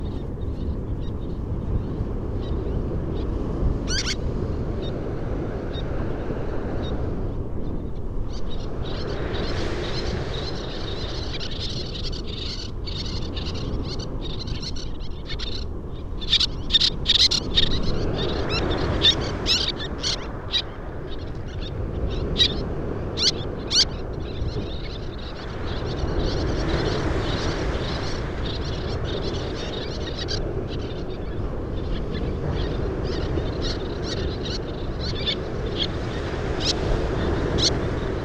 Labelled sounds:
Little Tern (Sternula albifrons)
- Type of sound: flight call
- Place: Ireland (near Kilcoole), Wicklow, County Wicklow, Ireland
- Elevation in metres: 30
- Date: 2021-05-05 17:00